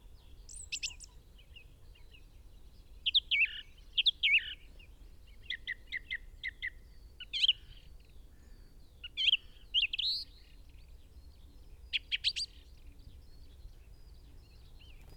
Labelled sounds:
Song Thrush (Turdus philomelos)
- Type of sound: song